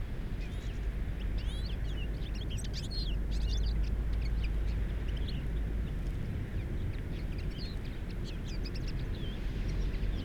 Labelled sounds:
European Goldfinch (Carduelis carduelis)